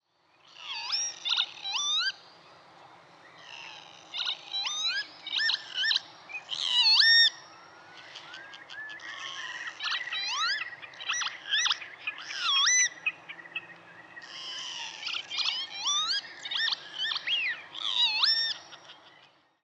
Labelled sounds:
Northern Lapwing (Vanellus vanellus)
- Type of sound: call
- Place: Brånsjön, Vännäs, Västerbotten County, Sweden
- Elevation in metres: 70
- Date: 2023-05-13 01:00
- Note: SNR 45dB (ISO/ITU)